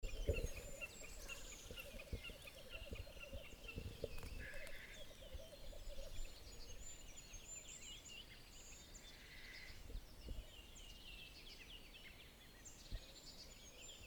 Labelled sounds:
Black Grouse (Lyrurus tetrix)
- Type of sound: song
- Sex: male
- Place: Uppsala, Uppsala län, Sweden
- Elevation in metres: 60
- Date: 2020-04-07 07:00